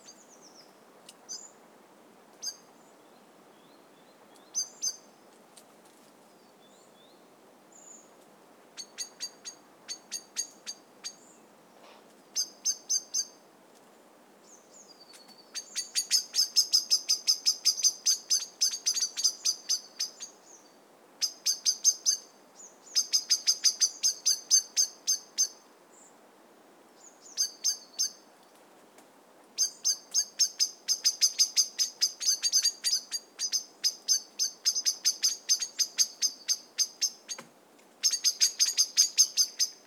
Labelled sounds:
Common Blackbird (Turdus merula)